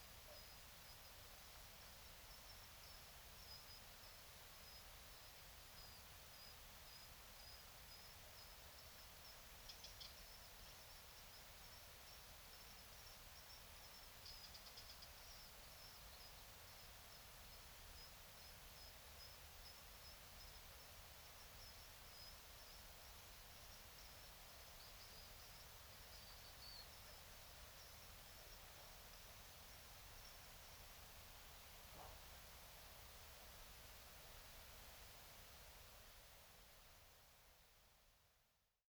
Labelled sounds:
White-rumped Swift (Apus caffer)
- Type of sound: begging call